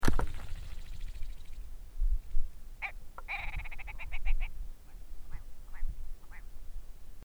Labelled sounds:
Willow Ptarmigan (Lagopus lagopus)
- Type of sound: call
- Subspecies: scotica
- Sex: male
- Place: Craven District (near Clapham), North Yorkshire, England, United Kingdom
- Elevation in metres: 300
- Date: 2022-01-14 13:30
- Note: Wingbeats, then calls from single male on moor